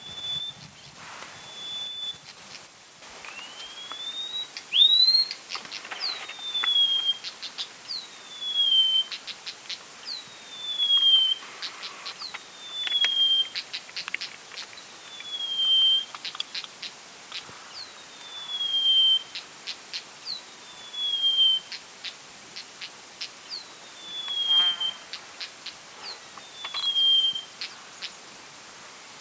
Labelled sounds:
Cinnamon-breasted Warbler (Euryptila subcinnamomea)
- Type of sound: call
- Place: Fraserburg, Namakwa, Northern Cape, South Africa
- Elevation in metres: 1100
- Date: 2016-08-12 16:30
- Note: Bird seen calling from a boulder strewn hillside in the late afternoon in response to call up